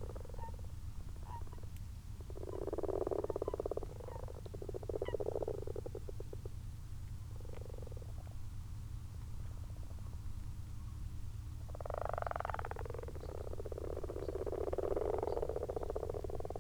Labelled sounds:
Common Frog (Rana temporaria)
- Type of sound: advertisement call